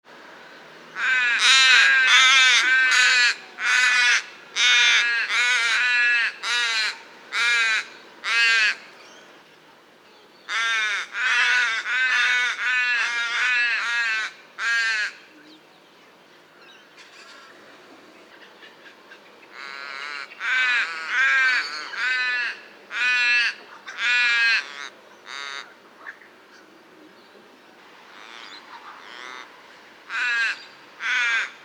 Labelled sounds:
Little Raven (Corvus mellori)
- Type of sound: call
- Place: Dandenong, Melbourne, Victoria, Australia
- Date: 2012-01-01 06:28